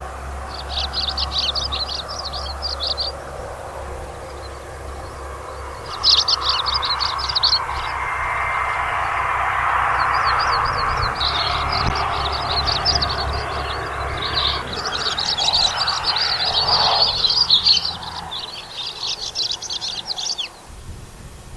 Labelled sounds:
Przevalski's Finch (Urocynchramus pylzowi)
- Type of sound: song
- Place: Hainan, Qinghai, China
- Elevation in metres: 3900
- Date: 2014-07-04 16:00